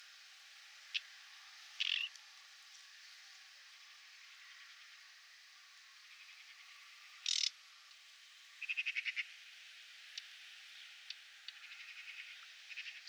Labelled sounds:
Booted Warbler (Iduna caligata)
- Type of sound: call, flight call
- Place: Kandiküla, Tartu City, Tartu maakond, Estonia
- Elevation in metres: 60
- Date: 2020-07-06 20:00